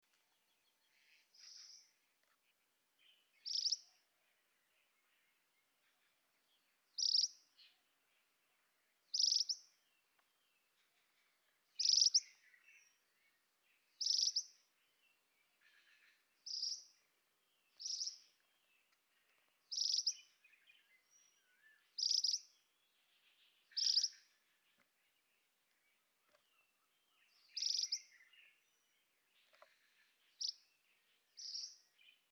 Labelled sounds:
Swinhoe's Minivet (Pericrocotus cantonensis)
- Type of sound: call
- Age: adult
- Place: 华东疗养院, Wu Xi Shi, Jiang Su Sheng, China
- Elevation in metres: 30
- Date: 2023-06-02 05:03